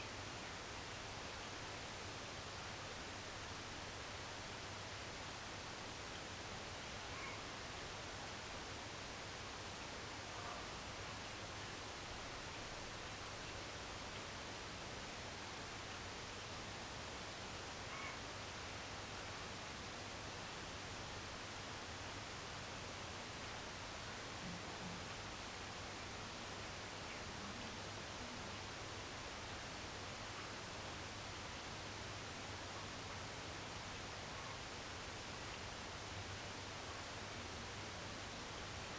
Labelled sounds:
Grey Heron (Ardea cinerea)
- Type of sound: nocturnal flight call